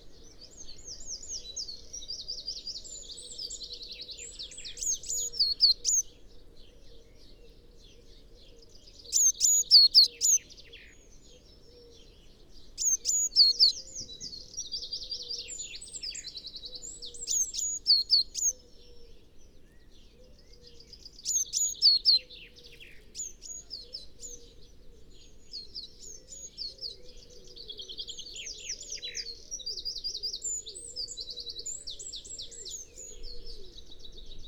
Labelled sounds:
Eurasian Blue Tit (Cyanistes caeruleus)
- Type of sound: call